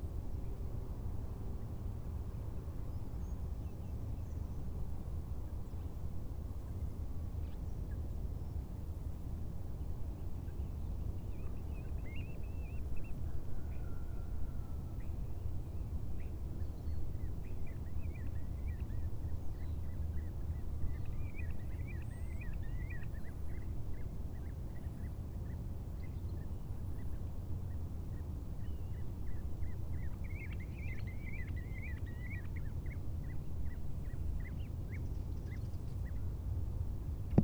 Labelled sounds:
Common Ringed Plover (Charadrius hiaticula)
- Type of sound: call